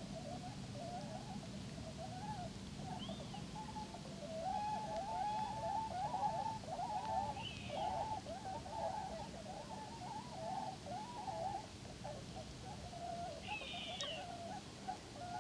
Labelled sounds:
Tundra Swan (Cygnus columbianus)
- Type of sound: nocturnal flight call